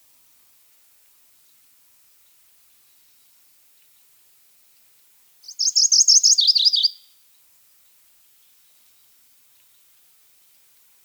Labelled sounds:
MacGillivray's Warbler (Geothlypis tolmiei)
- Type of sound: song